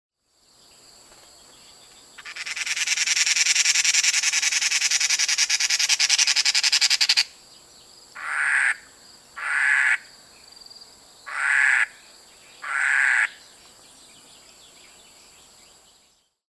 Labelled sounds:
Cactus Wren (Campylorhynchus brunneicapillus)
- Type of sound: call
- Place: Box Canyon, Pima County, Arizona, United States
- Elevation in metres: 1500
- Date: 2019-07-24 05:43